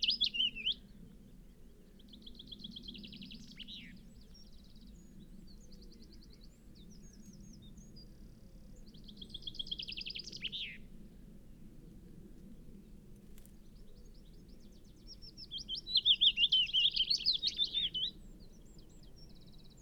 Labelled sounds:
Willow Warbler (Phylloscopus trochilus)
- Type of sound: song